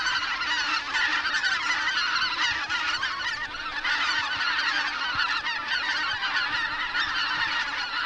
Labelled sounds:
Greater White-fronted Goose (Anser albifrons)
- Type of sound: call, flight call
- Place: Grijpskerke, Veere, Zeeland, Netherlands
- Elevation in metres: 0
- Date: 2024-01-27 18:00